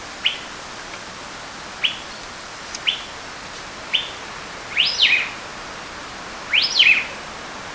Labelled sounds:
Hawaii Elepaio (Chasiempis sandwichensis)
- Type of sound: call, song
- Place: Mauna Loa rd above Kipuka Ki, Hawaii (Big island), United States
- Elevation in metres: 1700
- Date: 2017-08-13 11:02
- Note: Sony PCM-M10 internal microphones with Reinhardt windscreen